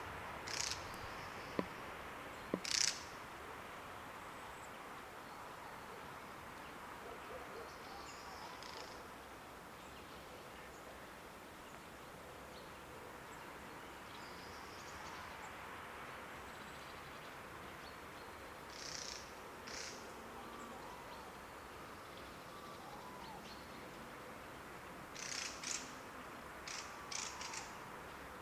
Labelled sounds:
Mistle Thrush (Turdus viscivorus)
- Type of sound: flight call
- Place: Gmina Rydzyna (near Kłoda), leszczyński, Greater Poland Voivodeship, Poland
- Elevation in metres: 100
- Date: 2022-01-02 10:15
- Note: Small young coniferous forest. Left recorder Zoom H5 + Sennheiser MKE 600. No edit